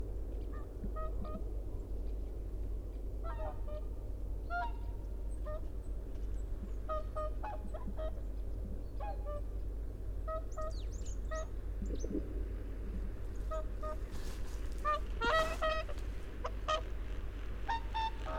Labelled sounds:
Whooper Swan (Cygnus cygnus)
- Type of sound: flight call
- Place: Mariestad Municipality, Västra Götalands län, Sweden
- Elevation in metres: 50
- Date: 2018-12-28 10:30